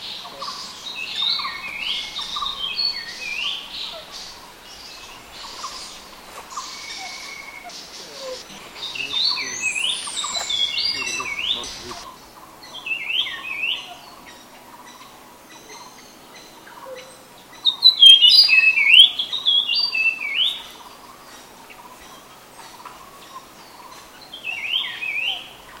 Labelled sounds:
Mountain Fulvetta (Alcippe peracensis)
- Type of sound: song
- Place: Fraser's Hill, Pahang, Malaysia
- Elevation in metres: 1200
- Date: 2013-09-12 16:00